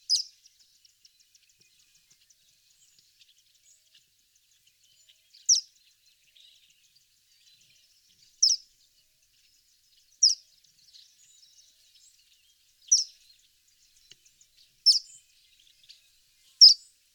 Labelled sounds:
Verdin (Auriparus flaviceps)
- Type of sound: call
- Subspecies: flaviceps
- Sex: male
- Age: adult
- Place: Paredones, Ahome, Sinaloa, Mexico
- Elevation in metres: 0
- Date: 2020-07-06 08:30